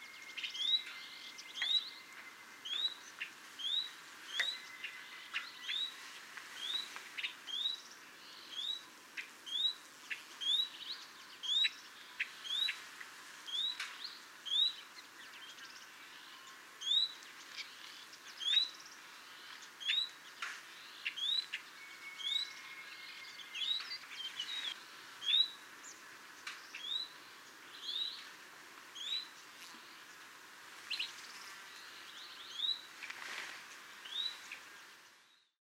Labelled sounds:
Long-tailed Minivet (Pericrocotus ethologus)
- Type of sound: song